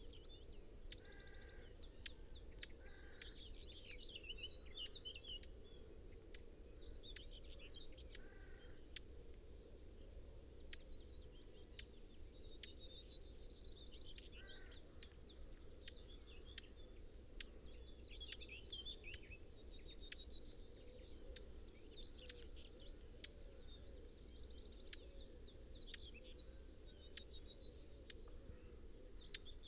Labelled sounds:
Lesser Whitethroat (Curruca curruca)
- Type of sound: call
- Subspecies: curruca
- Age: adult
- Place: Ryedale District, (near Helperthorpe), North Yorkshire, England, United Kingdom
- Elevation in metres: 80
- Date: 2019-07-17 06:34